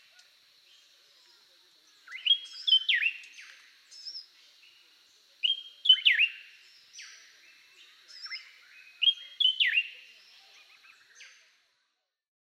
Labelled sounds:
Kretschmer's Longbill (Macrosphenus kretschmeri)
- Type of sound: song